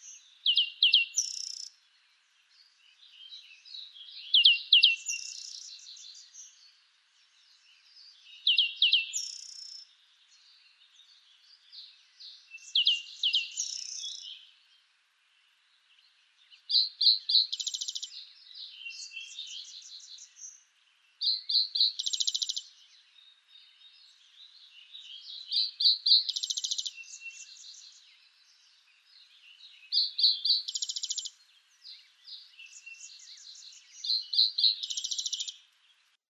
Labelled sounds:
Spotted Towhee (Pipilo maculatus)
- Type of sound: song